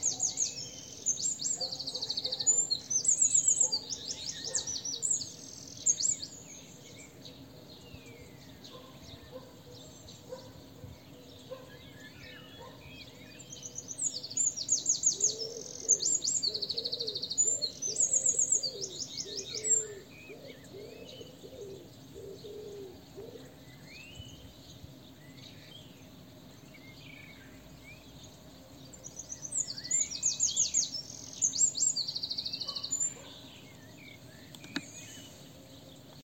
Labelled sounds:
Eurasian Wren (Troglodytes troglodytes)
- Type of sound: song